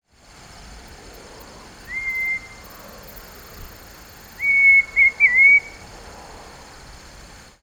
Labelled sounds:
Brush Cuckoo (Cacomantis variolosus)
- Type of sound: song
- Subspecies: variolosus
- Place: Karumba, Carpentaria Shire, Queensland, Australia
- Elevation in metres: 0
- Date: 2022-02-03 07:00